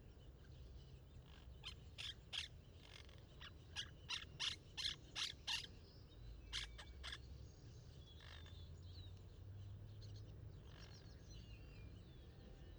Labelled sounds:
Monk Parakeet (Myiopsitta monachus)
- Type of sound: call